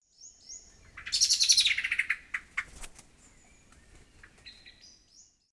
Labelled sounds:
Common Blackbird (Turdus merula)
- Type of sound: flight call
- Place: Salvezines, Aude, Occitanie, France
- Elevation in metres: 1100
- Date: 2021-02-20 18:30